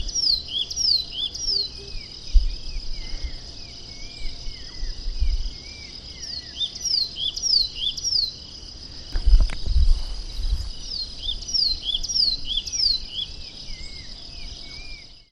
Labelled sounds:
Golden-breasted Bunting (Emberiza flaviventris)
- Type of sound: song
- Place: Kolwezi, Katanga, Congo (Democratic Republic)
- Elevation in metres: 1300
- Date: 2017-11-25 07:30
- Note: Bird perched on top of tree about 10 m above ground. Miombo scrubland. Recording modified only to cut sections with extraneous noise